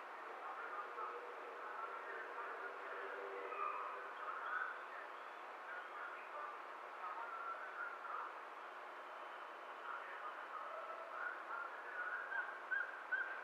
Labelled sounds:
Ferruginous Pygmy Owl (Glaucidium brasilianum)
- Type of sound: song